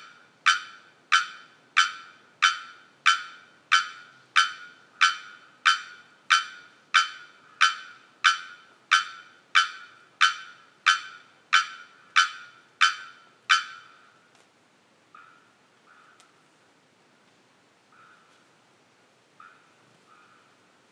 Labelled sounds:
Bearded Bellbird (Procnias averano)
- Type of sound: song